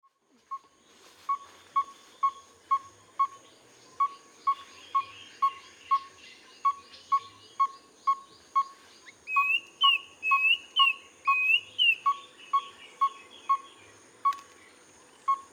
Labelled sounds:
Yellow-rumped Tinkerbird (Pogoniulus bilineatus)
- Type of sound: song
- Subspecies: leucolaimus
- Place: Atewa Farmbush, Sagyimase, Ghana
- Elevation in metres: 300
- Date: 2017-11-13 08:16